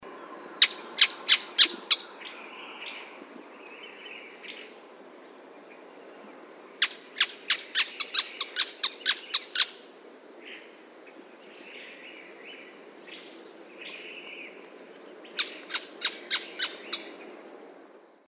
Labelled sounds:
Canebrake Groundcreeper (Clibanornis dendrocolaptoides)
- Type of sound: song
- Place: Santa Catarina; near Urubici, Brazil
- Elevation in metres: 915
- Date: 2002-11-28 07:56
- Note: Montane forest with dense bamboo